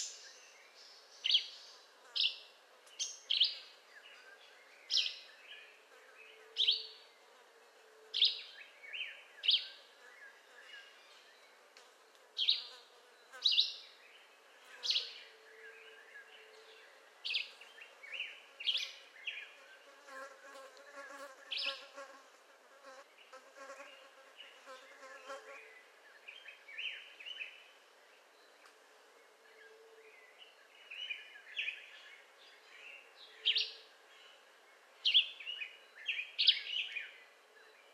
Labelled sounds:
Yellow-green Vireo (Vireo flavoviridis)
- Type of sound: song